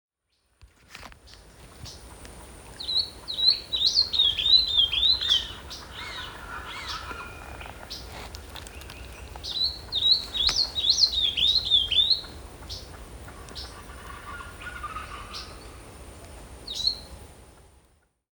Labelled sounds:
Red-breasted Chat (Granatellus venustus)
- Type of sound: call, song
- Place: Oax, Mex, parque Nacional Huatulco, Mexico
- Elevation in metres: 100
- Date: 2022-11-26 16:49